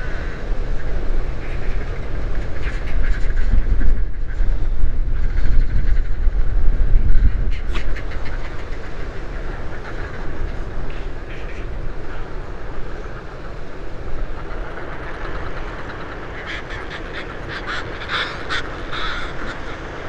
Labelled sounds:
Northern Fulmar (Fulmarus glacialis)
- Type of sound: call